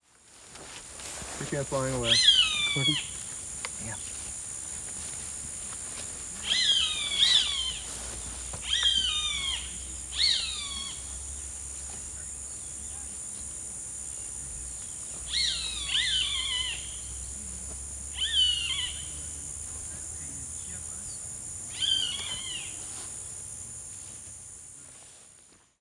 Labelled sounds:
Roadside Hawk (Rupornis magnirostris)
- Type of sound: call
- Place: La Esmeralda, Santa María Chimalapa, Oaxaca, Mexico
- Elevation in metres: 100
- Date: 2022-11-24 10:14